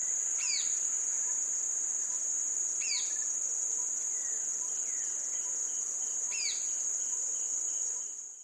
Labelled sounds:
Naked-faced Barbet (Gymnobucco calvus)
- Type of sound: call
- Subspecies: calvus
- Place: Forêt classée du Mont Tonkoui, Man, Montagnes District, Ivory Coast
- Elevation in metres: 1100
- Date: 2022-01-25 09:00